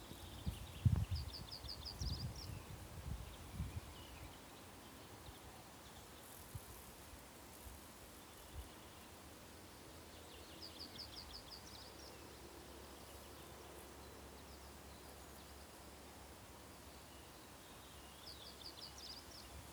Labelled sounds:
Common Reed Bunting (Emberiza schoeniclus)
- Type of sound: song
- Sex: male
- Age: adult
- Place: Fagersta Municipality, Västmanlands län, Sweden
- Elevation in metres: 110
- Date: 2020-06-19 11:00